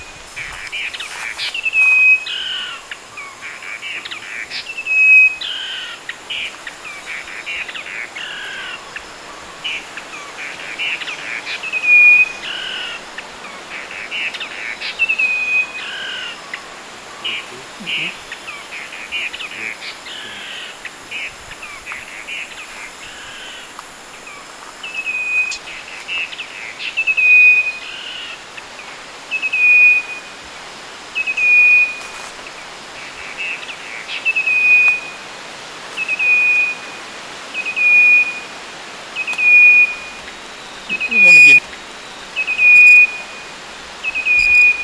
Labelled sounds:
Striped Wren-Babbler (Kenopia striata)
- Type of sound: song
- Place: Tabin Wildlife Preserve, Lahad Datu, Sabah, Malaysia
- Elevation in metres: 280
- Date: 2013-08-24 09:00
- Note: Heard first and played in